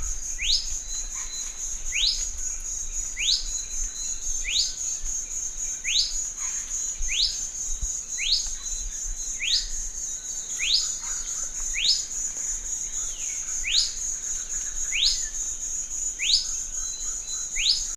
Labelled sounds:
White-tailed Warbler (Poliolais lopezi)
- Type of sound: song